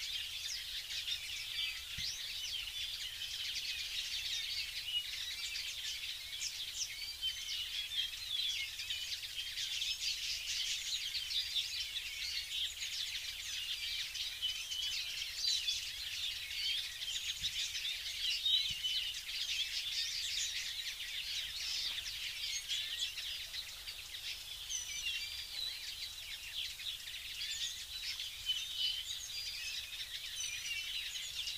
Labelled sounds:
Common Linnet (Linaria cannabina)